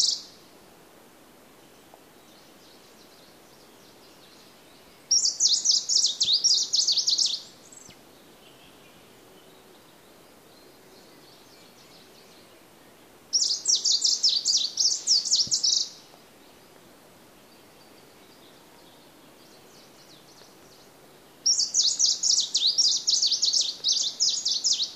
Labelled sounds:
Green Warbler (Phylloscopus nitidus)
- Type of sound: song